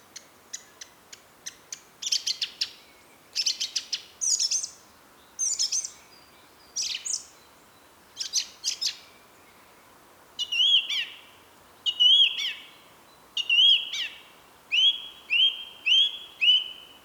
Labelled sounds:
Song Thrush (Turdus philomelos)
- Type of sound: song